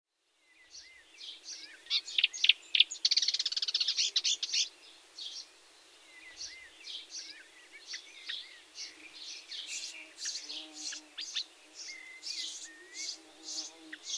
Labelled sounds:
Marsh Warbler (Acrocephalus palustris)
- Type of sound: song
- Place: Hornborgasjön, Västra Götalands län, Sweden
- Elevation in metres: 120
- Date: 1972-06-10 00:00